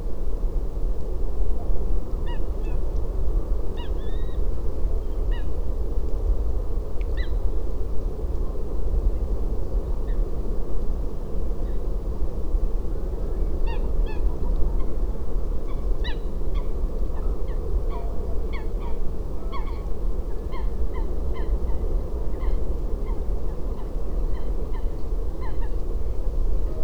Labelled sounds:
Eurasian Coot (Fulica atra)
- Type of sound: call
- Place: Tacumshin Lake (East End), County Wexford, Ireland
- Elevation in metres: 0
- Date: 2023-02-06 00:30